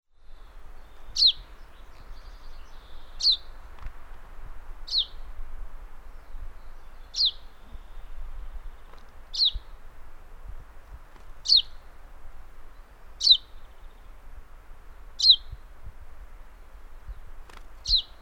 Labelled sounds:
Painted Whitestart (Myioborus pictus)
- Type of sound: call
- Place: Sycamore Campground, Chiricahua Mtns, Cochise County, Arizona, United States
- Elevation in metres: 1900
- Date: 2020-05-02 10:22